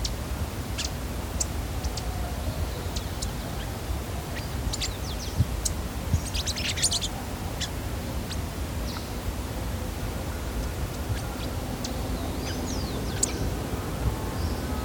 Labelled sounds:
Grey-crested Finch (Lophospingus griseocristatus)
- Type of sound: call